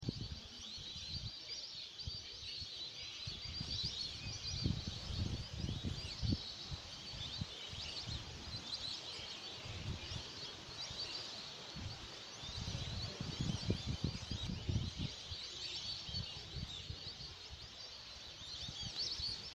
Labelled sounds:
White-faced Whistling Duck (Dendrocygna viduata)
- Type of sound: call
- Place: Djoudj NP, Saint-Louis, Senegal
- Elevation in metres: 0
- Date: 2018-02-01 07:00